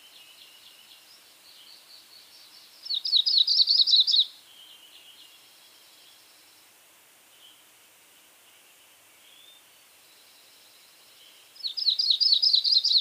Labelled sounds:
Audubon's Warbler (Setophaga auduboni)
- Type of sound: song